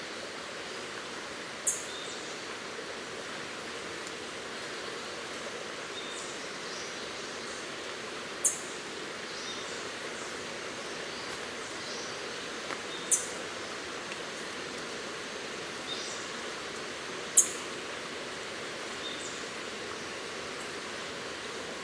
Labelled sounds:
Fiery-throated Fruiteater (Pipreola chlorolepidota)
- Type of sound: call
- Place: Waqanki Lodge, Peru
- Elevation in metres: 1000
- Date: 2022-11-12 11:00